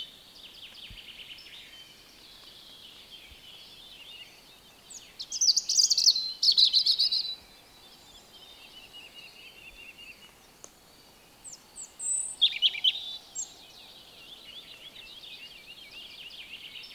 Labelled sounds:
European Robin (Erithacus rubecula)
- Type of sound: song